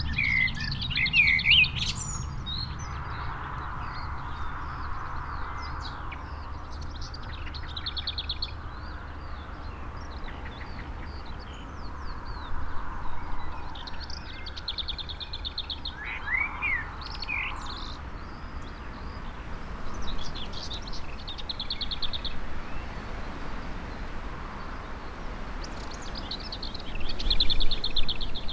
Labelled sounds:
Common Blackbird (Turdus merula)